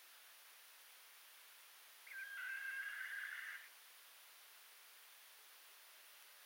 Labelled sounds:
Western Barn Owl (Tyto alba)
- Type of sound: call
- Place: Tierra de Trujillo (near La Aldea del Obispo), Cáceres, Extremadura, Spain
- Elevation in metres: 400
- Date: 2019-01-10 6:11